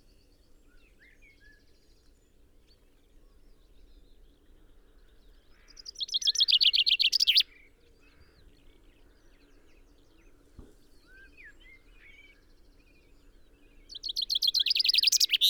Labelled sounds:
Common Chaffinch (Fringilla coelebs)
- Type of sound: song